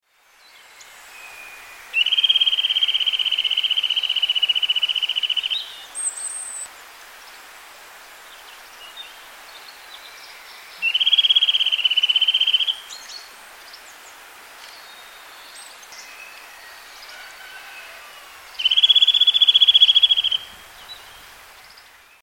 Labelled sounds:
Eurasian Nuthatch (Sitta europaea)
- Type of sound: song
- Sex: male
- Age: adult
- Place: Sobreiral do Arnego, A Golada, Pontevedra, Galicia, Spain
- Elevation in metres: 360
- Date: 2021-03-27 14:00
- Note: Whinnying song. 14 notes per second and lasting 2-4 seconds, Hpf 400, Amplificated 10 dB